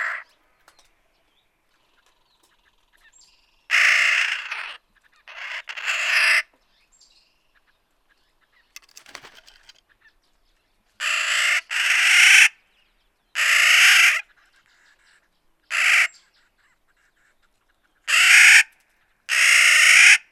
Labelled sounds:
Clark's Nutcracker (Nucifraga columbiana)
- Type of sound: call